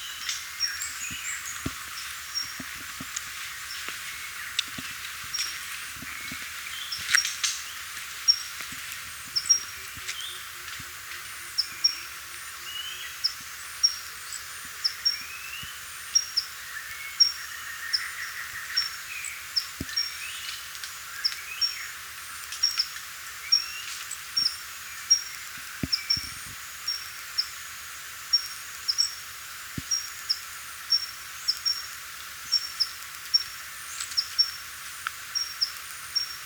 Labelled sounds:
Pale-legged Leaf Warbler (Phylloscopus tenellipes)
- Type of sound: call